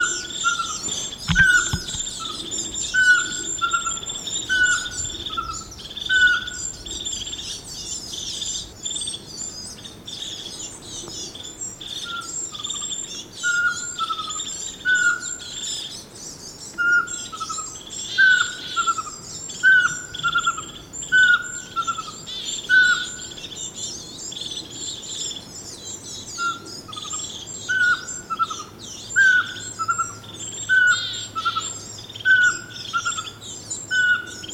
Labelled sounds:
Eurasian Pygmy Owl (Glaucidium passerinum)
- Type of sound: song
- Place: Malonno (near Landò), Provincia di Brescia, Lombardia, Italy
- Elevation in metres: 1000
- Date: 2021-09-22 14:00